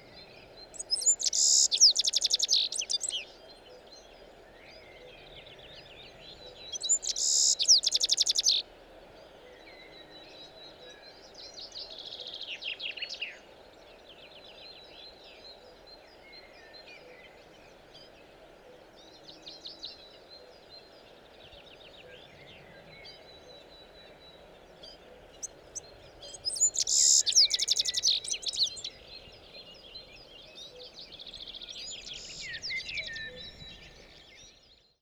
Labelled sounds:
Citril Finch (Carduelis citrinella)
- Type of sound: song